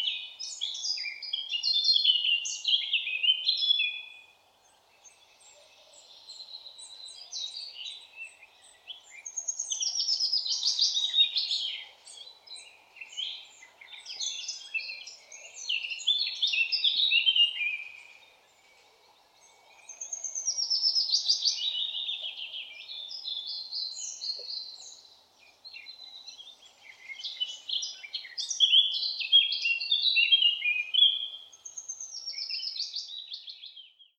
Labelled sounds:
Eurasian Blackcap (Sylvia atricapilla)
- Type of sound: song